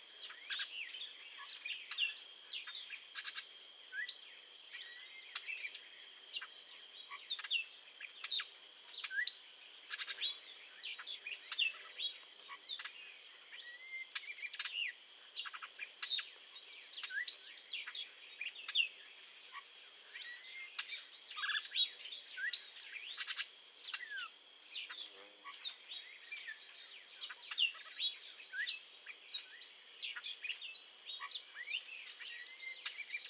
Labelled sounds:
Hooded Oriole (Icterus cucullatus)